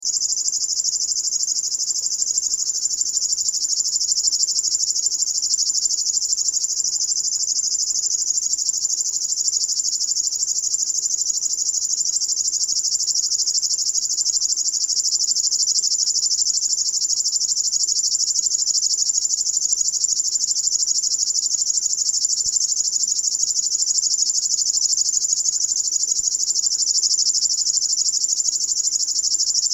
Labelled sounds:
River Warbler (Locustella fluviatilis)
- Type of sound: song
- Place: Skjerven gård, Norway
- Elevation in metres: 150
- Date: 2011-06-21 00:52